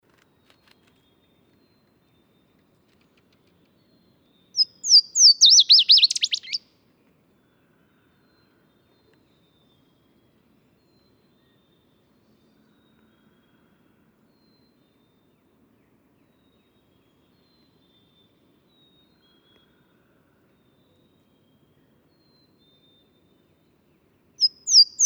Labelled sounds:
Louisiana Waterthrush (Parkesia motacilla)
- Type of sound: song
- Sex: male
- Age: adult
- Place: Hollis, Hillsborough County, New Hampshire, United States
- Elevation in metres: 90
- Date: 2021-04-14 08:30